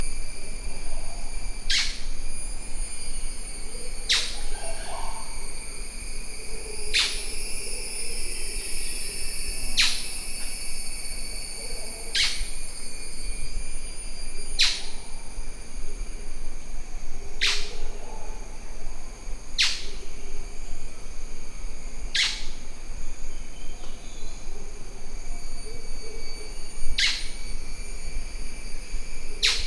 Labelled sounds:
Black-headed Saltator (Saltator atriceps)
- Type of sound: call
- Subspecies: suffuscus
- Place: Rufino Hernández, San Andres Tuxtla, Veracruz, Mexico
- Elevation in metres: 140
- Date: 2007-06-06 16:30